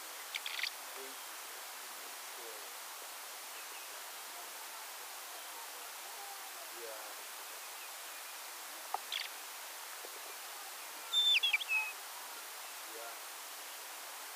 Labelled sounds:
Desert Wheatear (Oenanthe deserti)
- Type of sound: subsong